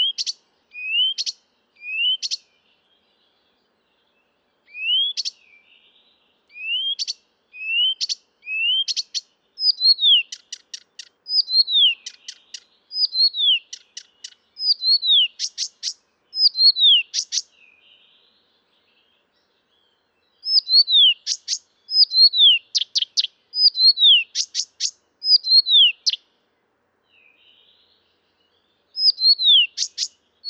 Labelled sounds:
Blyth's Reed Warbler (Acrocephalus dumetorum)
- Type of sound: song